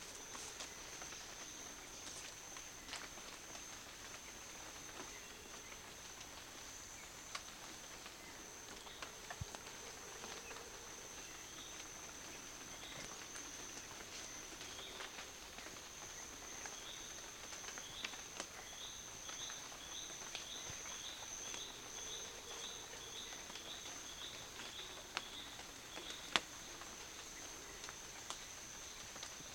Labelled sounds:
Salvin's Curassow (Mitu salvini)
- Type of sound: call